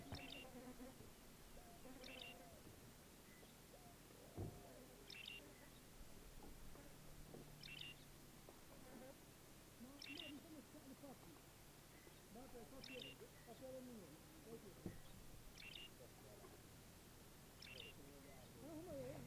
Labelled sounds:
Great Grey Shrike (Lanius excubitor)
- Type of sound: call
- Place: Ouadâne, Chinguetti, Adrar, Mauritania
- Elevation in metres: 380
- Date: 2018-04-19 09:00
- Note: Pair calling to each other in amongst Acacia trees, another individual present nearby